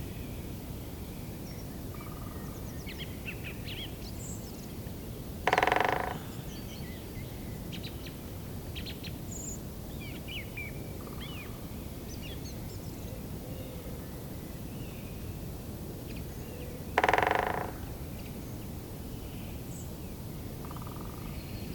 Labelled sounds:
Great Spotted Woodpecker (Dendrocopos major)
- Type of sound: drumming